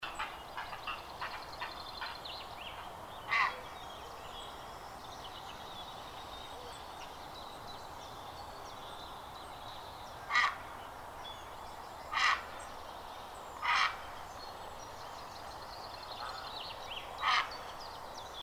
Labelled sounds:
Grey Heron (Ardea cinerea)
- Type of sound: call
- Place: Fishers Green, Lea Valley Park, United Kingdom
- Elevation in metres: 20
- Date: 2016-05-08 08:11